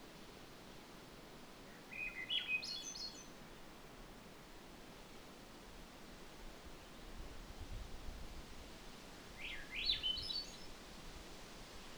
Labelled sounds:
Hermit Thrush (Catharus guttatus)
- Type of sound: song